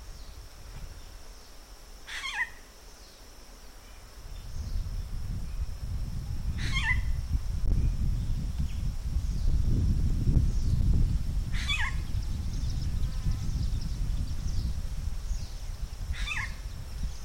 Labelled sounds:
Green Oriole (Oriolus flavocinctus)
- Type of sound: call